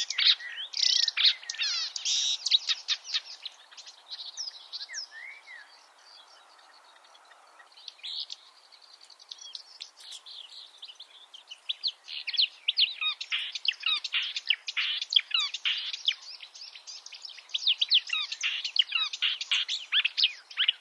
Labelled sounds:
Marsh Warbler (Acrocephalus palustris)
- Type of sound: song